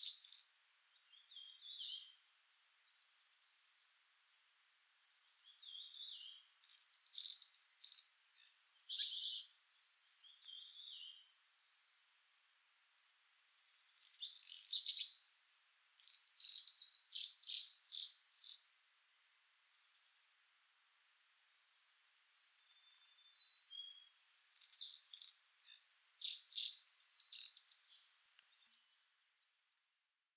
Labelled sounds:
White-gorgeted Flycatcher (Anthipes monileger)
- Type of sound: song